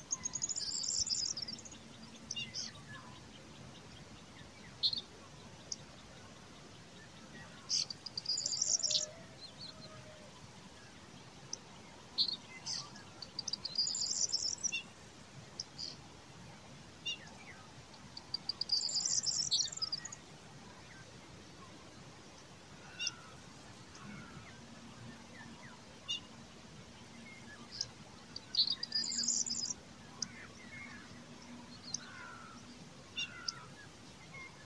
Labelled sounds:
Black-headed Bunting (Emberiza melanocephala)
- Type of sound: call